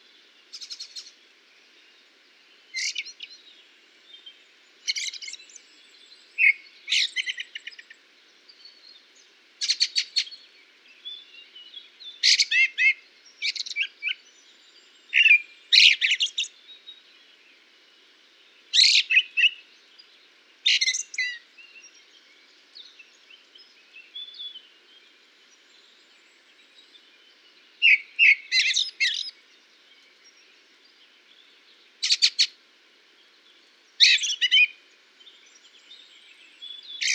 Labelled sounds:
Ring Ouzel (Turdus torquatus)